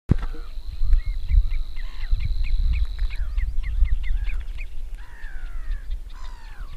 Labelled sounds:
Savi's Warbler (Locustella luscinioides)
- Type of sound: song
- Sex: male
- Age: adult
- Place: Oxelösund, Nyköping Municipality, Södermanland County, Sweden
- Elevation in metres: 05
- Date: 2022-05-21 09:30